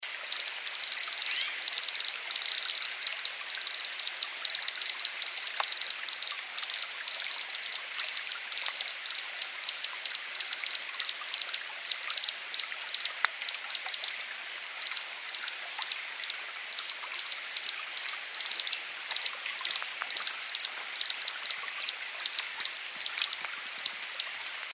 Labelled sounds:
Araucaria Tit-Spinetail (Leptasthenura setaria)
- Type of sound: call
- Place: Brazil Itatiaia NP, RJ, Brazil
- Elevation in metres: 2050
- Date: 2005-05-22 14:00